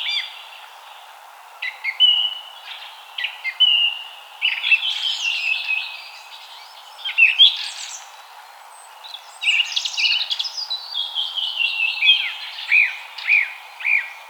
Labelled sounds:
Song Thrush (Turdus philomelos)
- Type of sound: song